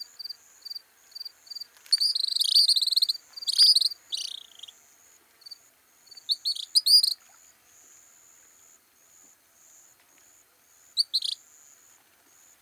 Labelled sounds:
Grey Kingbird (Tyrannus dominicensis)
- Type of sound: call